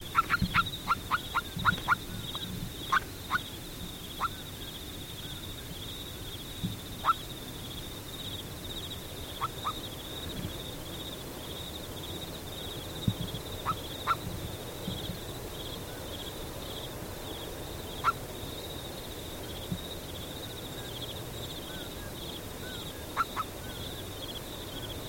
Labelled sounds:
Common Poorwill (Phalaenoptilus nuttallii)
- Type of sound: flight call
- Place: Glendora Ridge Road mile7.85, San Gabriel Mountains, Los Angeles County, California, United States
- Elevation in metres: 1300
- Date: 2016-04-16 20:05
- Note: Flight calls from a bird recorded at a range of about eight meters. The bird was vocalizing from the ground. Additional territorial sounds from another poorwill are audible in the background. Equipment: Sony PCM-M10, Sennheiser ME62, and a Telinga 22 inch dish. Modifications to the file: cropped